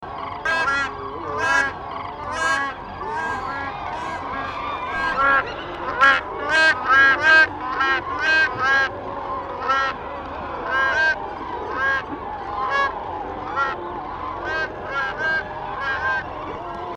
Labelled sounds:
Black Crowned Crane (Balearica pavonina)
- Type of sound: call
- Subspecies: ceciliae
- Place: Lake Chelekleka, Ethiopia
- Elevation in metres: 1900
- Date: 2015-01-11 06:45
- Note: calls from a trio of birds flying by during a dawn flight of roosting cranes from a large, shallow lake